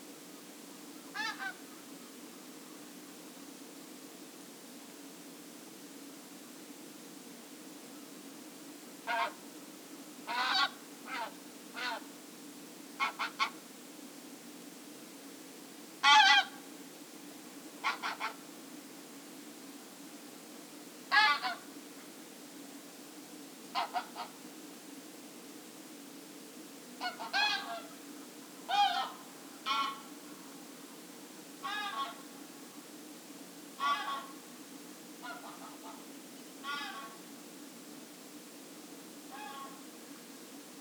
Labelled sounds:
Greylag Goose (Anser anser)